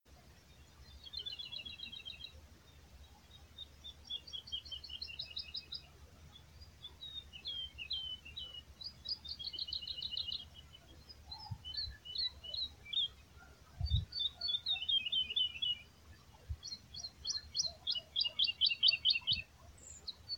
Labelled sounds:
Woodlark (Lullula arborea)
- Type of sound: song
- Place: Lapovci, Općina Trnava, Osječko-baranjska županija, Croatia
- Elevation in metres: 140
- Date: 2021-02-25 10:30